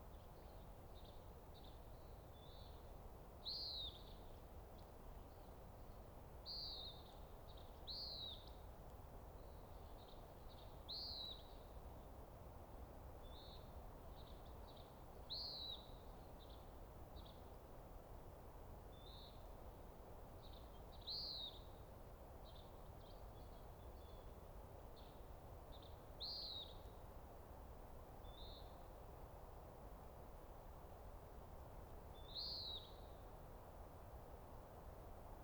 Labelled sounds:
Western Wood Pewee (Contopus sordidulus)
- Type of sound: call